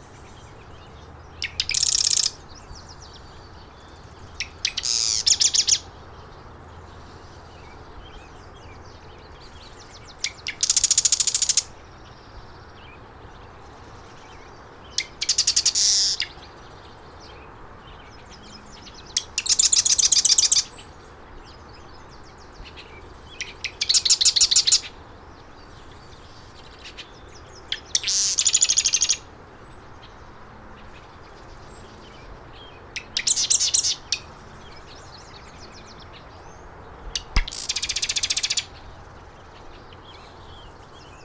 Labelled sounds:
Marsh Wren (Cistothorus palustris)
- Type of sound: song